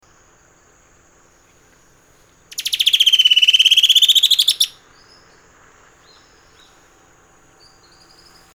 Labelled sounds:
Striped Woodcreeper (Xiphorhynchus obsoletus)
- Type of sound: song
- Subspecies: notatus
- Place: Mitu, Vaupes, Colombia
- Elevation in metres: 190
- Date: 2011-06-13 08:40